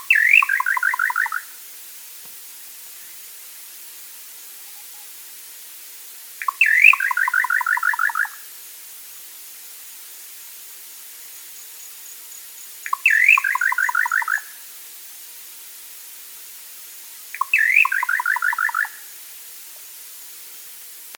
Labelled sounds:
Little Nightjar (Setopagis parvula)
- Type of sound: song